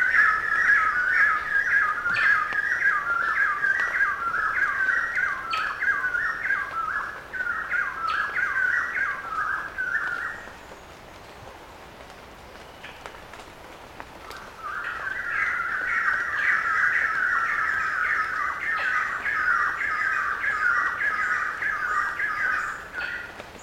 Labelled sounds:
Chestnut Wood Quail (Odontophorus hyperythrus)
- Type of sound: song